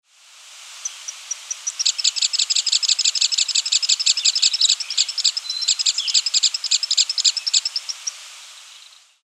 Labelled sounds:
Plain-mantled Tit-Spinetail (Leptasthenura aegithaloides)
- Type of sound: song
- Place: PN Lago Puelo, Chubut, Argentina
- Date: 1996-10-22